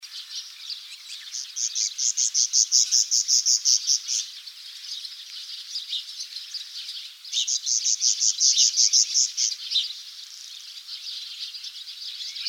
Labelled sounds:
Cyprus Wheatear (Oenanthe cypriaca)
- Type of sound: song
- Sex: male
- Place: Pissouri, Limassol, Cyprus
- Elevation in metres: 30
- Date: 2022-04-20 08:00